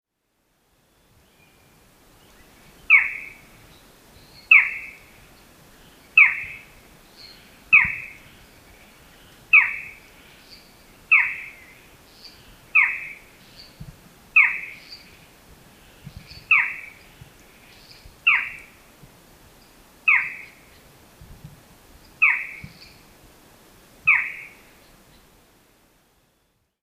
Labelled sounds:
Barred Forest Falcon (Micrastur ruficollis)
- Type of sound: song
- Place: Campo Belo do Sul - Santa Catarina State, Brazil
- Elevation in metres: 1017
- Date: 2012-09-07 18:26